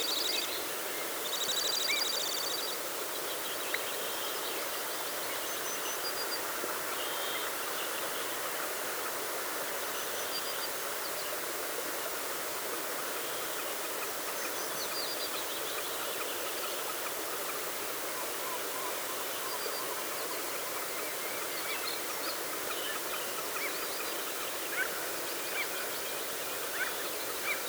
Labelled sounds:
Temminck's Stint (Calidris temminckii)